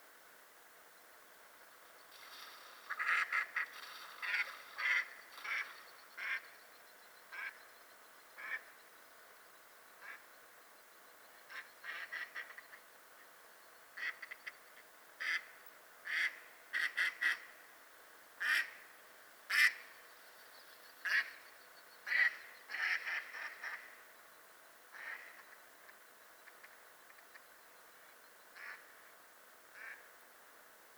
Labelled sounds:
Mallard (Anas platyrhynchos)
- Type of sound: alarm call, call, flight call
- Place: Observatoire pincipal du Banc des Oiseaux (near Merville-Franceville-Plage), Calvados, Normandie, France
- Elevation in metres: 10
- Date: 2023-04-04 23:19